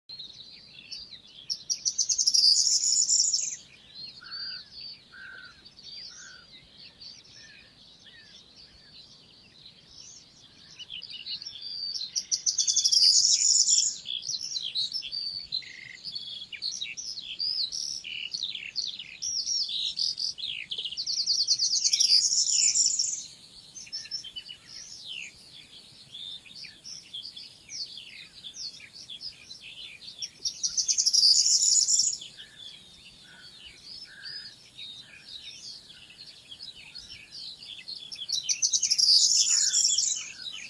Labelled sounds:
Corn Bunting (Emberiza calandra)
- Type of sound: song
- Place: Dahme-Spreewald (near Heidesee), Brandenburg, Germany
- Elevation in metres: 40
- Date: 2016-06-03 04:55